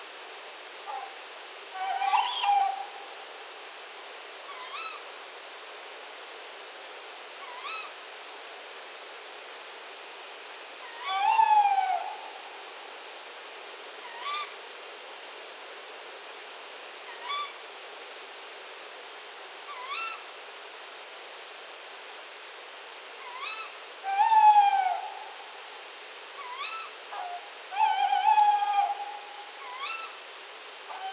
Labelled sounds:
Tawny Owl (Strix aluco)
- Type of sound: call, song
- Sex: female, male
- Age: adult
- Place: Frohnau, Berlin, north-eastern part, Germany
- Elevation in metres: 50
- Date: 2023-12-15 01:00
- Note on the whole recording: song of a male and calls of a second bird (female or competing male?), very agitated situation, no cutting of the recording